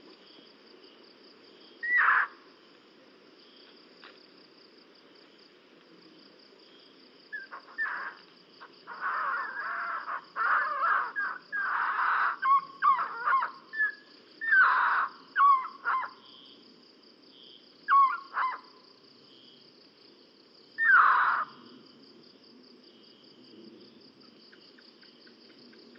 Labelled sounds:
Romblon Hawk-Owl (Ninox spilonotus)
- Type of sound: song
- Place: San Agustin, Romblon, MIMAROPA, Philippines
- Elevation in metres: 70
- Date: 2017-06-02 20:00